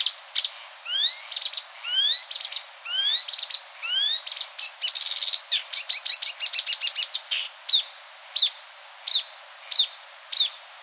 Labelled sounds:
Marsh Warbler (Acrocephalus palustris)